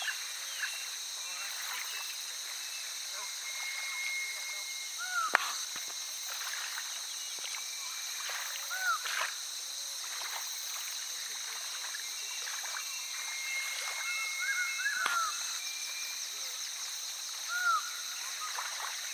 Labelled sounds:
Twelve-wired Bird-of-paradise (Seleucidis melanoleucus)
- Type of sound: call